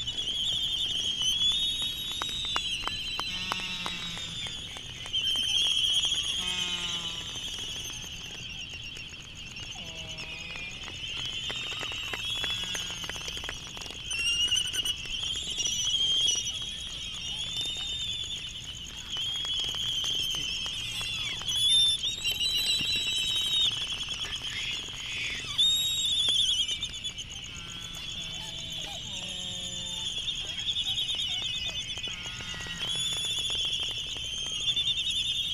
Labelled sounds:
Laysan Albatross (Phoebastria immutabilis)